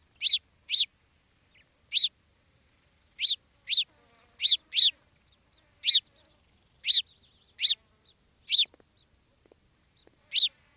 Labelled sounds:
House Sparrow (Passer domesticus)
- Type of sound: call
- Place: Province de Boulemane, Fès-Meknès, Morocco
- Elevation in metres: 950
- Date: 2019-08-10 08:00